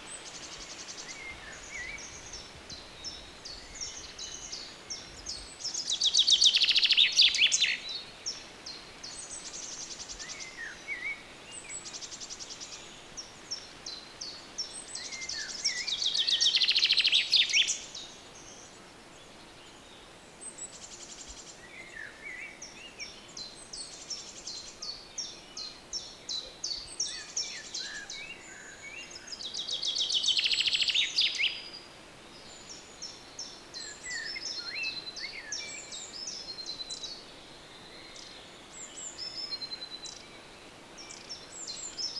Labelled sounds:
Common Chaffinch (Fringilla coelebs)
- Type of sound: song